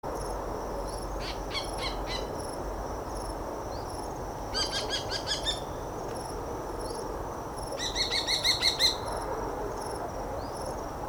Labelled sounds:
Eurasian Hobby (Falco subbuteo)
- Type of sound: flight call
- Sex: male
- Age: adult
- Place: Yashkul', Yashkulsky District, Republic of Kalmykia, Russian Federation
- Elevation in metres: -10
- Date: 2023-09-11 18:00